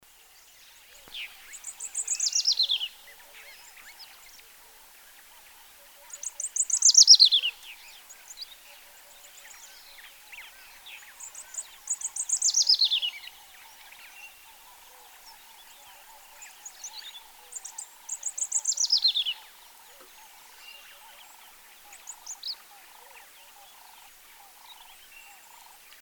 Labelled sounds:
Pink-breasted Lark (Calendulauda poecilosterna)
- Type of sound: song
- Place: Shaba National Reserve, Kenya
- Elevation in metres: 800
- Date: 2018-11-15 07:59